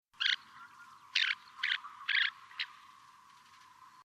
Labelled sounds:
Eurasian Skylark (Alauda arvensis)
- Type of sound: call
- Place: Lauwersmeer, Groningen, Netherlands
- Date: 2008-02-10 10:00
- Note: Taking off